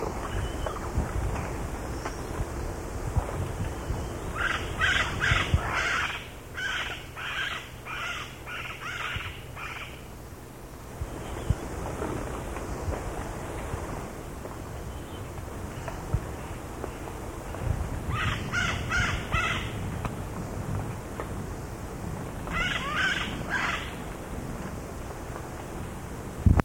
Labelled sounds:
White-capped Parrot (Pionus seniloides)
- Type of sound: song
- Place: Provincia de Napo, Ecuador
- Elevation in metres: 2800
- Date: 2004-04-13 06:00